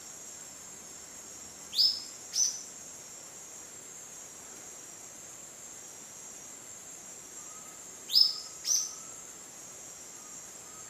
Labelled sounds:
Lesser Woodcreeper (Xiphorhynchus fuscus)
- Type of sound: call
- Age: adult
- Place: Fazenda São Miguel, Itajá, Goiás, Brazil
- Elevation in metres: 550
- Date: 2024-01-17 18:55
- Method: in the hand